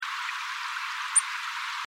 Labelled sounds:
Yellow-bridled Finch (Melanodera xanthogramma)
- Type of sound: call
- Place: Tierra del Fuego, Ushuaia, Glaciar Martial, Argentina
- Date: 2008-12-28 15:43
- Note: very windy